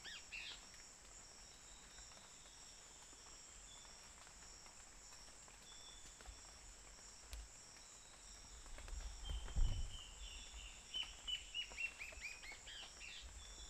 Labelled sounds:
Peruvian Warbling Antbird (Hypocnemis peruviana)
- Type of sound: song